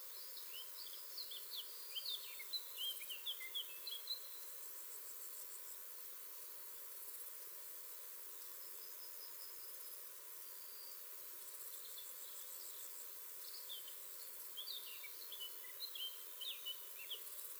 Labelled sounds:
Eurasian Blackcap (Sylvia atricapilla)
- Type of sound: song